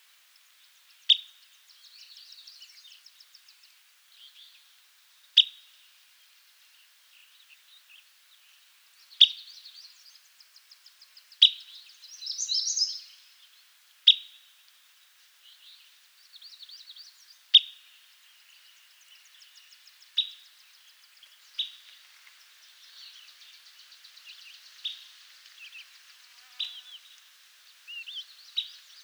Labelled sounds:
Alder Flycatcher (Empidonax alnorum)
- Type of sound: call